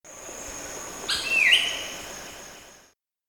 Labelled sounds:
Guianan Red Cotinga (Phoenicircus carnifex)
- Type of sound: song
- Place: BDFFP, Amazonas state, Brazil
- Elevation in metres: 110